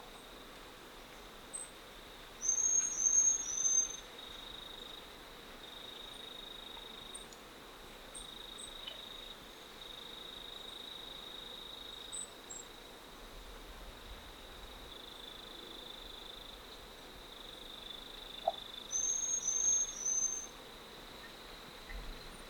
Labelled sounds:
Buff-banded Tyrannulet (Mecocerculus hellmayri)
- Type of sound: call
- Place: Florida, Departamento de Santa Cruz, Bolivia
- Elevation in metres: 2100
- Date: 2021-03-10 08:37
- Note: Bird heard in understory of high Yungas forest. It seems to be common but very hard to see. Does not respond on playback. It is calling irregular once in 0.5 to 5 minutes. Always 3 notes in more or less the same pace. The sound is like a Buff-banded Tyrannulet call but I am not sure about that